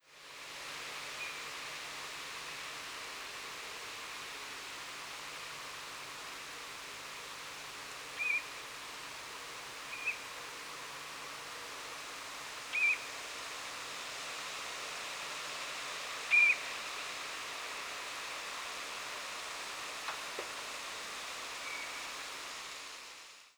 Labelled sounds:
Common Ringed Plover (Charadrius hiaticula)
- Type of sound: nocturnal flight call
- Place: Kindagatan 12, Kisa, Kinda Municipality, Östergötlands län, Sweden
- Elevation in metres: 140
- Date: 2023-08-19 00:00